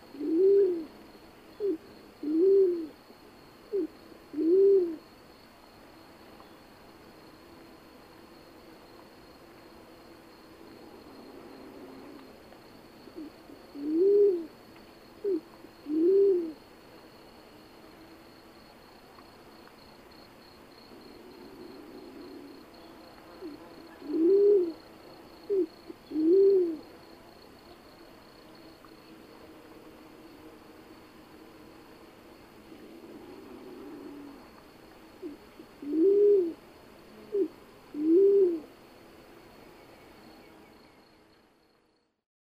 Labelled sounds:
Scaled Pigeon (Patagioenas speciosa)
- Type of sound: song